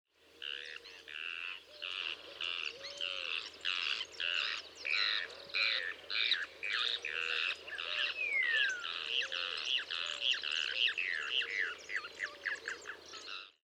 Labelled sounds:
Brown Cacholote (Pseudoseisura lophotes)
- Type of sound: call
- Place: Miramar east side, Córdoba, Argentina
- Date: 2013-10-27 11:00